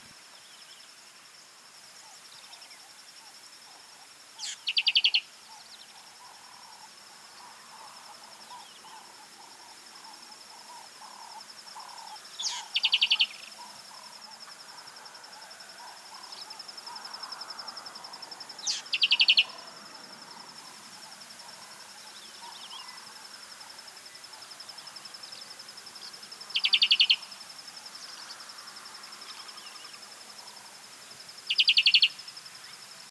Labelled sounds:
Rattling Cisticola (Cisticola chiniana)
- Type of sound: song